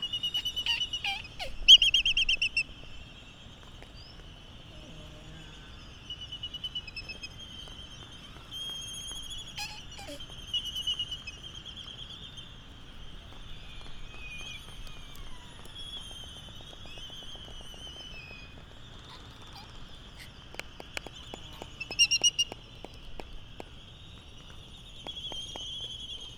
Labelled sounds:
Laysan Albatross (Phoebastria immutabilis)
- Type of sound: call